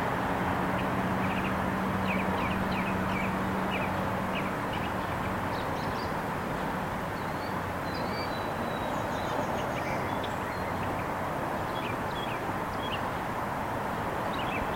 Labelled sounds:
Northern Mockingbird (Mimus polyglottos)
- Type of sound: song